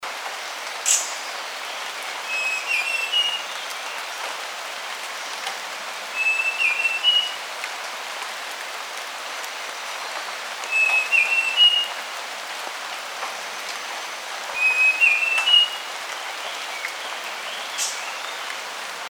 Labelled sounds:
Large Niltava (Niltava grandis)
- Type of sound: call, song
- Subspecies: decipiens
- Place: Bukit Fraser, border of Pahang and Selangor, Malaysia
- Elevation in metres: 1100
- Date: 2014-04-05 08:02